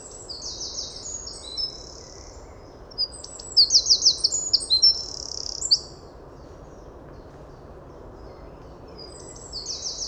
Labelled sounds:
Eurasian Wren (Troglodytes troglodytes)
- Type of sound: song